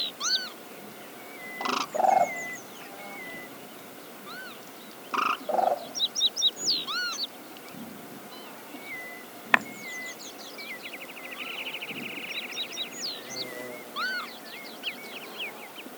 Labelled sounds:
White-naped Crane (Antigone vipio)
- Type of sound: call